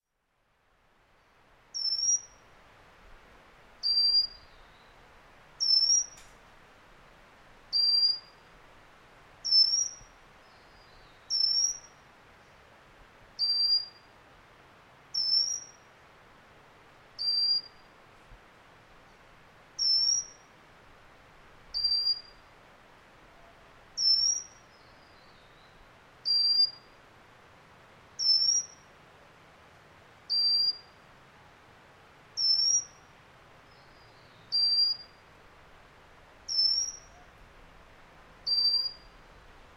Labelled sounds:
Pygmy Cupwing (Pnoepyga pusilla)
- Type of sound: song
- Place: Danau Rana Mese, Flores, Indonesia
- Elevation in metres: 1200
- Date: 2017-07-15 09:30